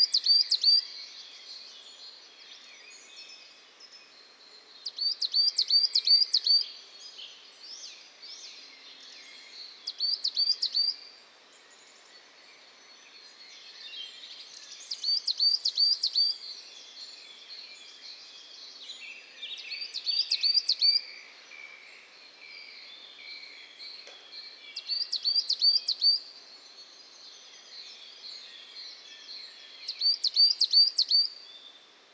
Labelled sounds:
Coal Tit (Periparus ater)